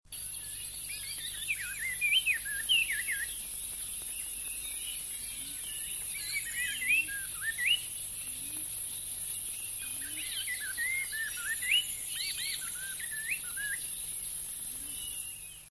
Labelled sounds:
African Hill Babbler (Sylvia abyssinica)
- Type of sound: song
- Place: Ndundulu, Udzungwa Mts, Iringa Region, Tanzania
- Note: Fast flow of song notes (feeding party in the background). See also recording XC125302 for another version of this